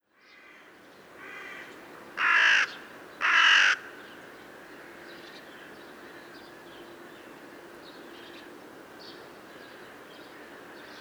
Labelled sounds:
Hooded Crow (Corvus cornix)
- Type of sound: flight call
- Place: Tartu, Tartu City, Tartu maakond, Estonia
- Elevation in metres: 70
- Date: 2021-10-31 07:00
- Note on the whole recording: Several birds communicating on treetops. HPF NR